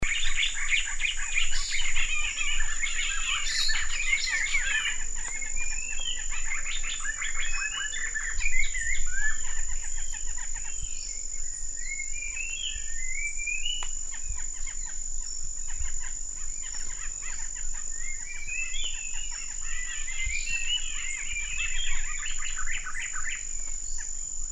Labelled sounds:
Northern Golden Bulbul (Hypsipetes longirostris)
- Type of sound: song
- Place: Togian: hills near Wakai, Indonesia
- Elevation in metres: 70
- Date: 2011-06-21 16:00